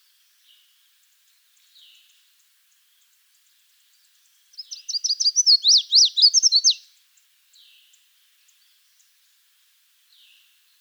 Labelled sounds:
Red-faced Warbler (Cardellina rubrifrons)
- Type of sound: song